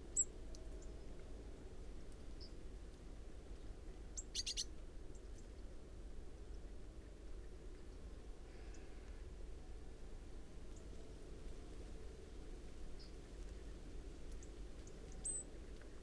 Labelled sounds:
Eurasian Blue Tit (Cyanistes caeruleus)
- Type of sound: call